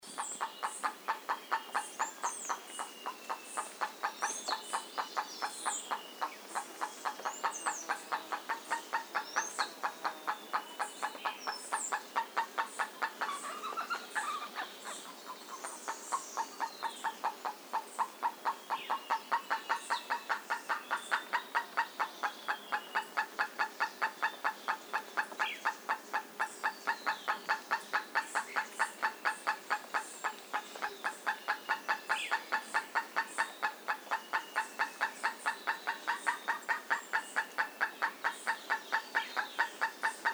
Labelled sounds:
Andean Guan (Penelope montagnii)
- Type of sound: call
- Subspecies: atrogularis
- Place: Reserva Geobotánico Pululahua, Pichincha, Ecuador
- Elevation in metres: 2800
- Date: 2010-04-11 08:20
- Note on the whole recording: Long series of calls from one bird in the top of a tree. It gives a more excited burst at 1m18s